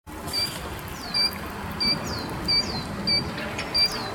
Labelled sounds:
Killdeer (Charadrius vociferus)
- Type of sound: call
- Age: adult
- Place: La Concepcion, Cajicá, Cundinamarca, Colombia
- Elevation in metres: 2500
- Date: 2020-09-18 15:30